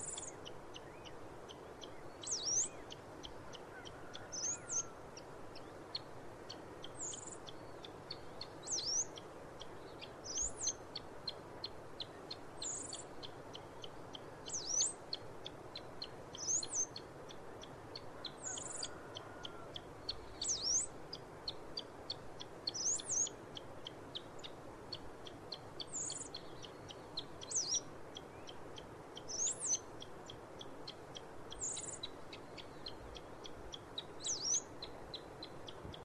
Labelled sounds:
Grey-winged Inca Finch (Incaspiza ortizi)
- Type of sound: song